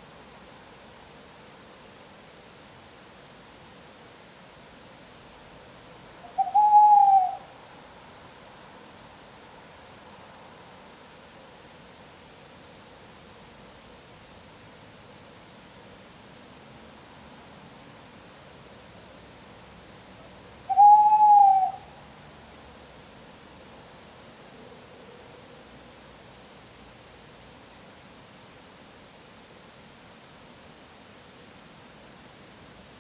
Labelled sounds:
Tawny Owl (Strix aluco)
- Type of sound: call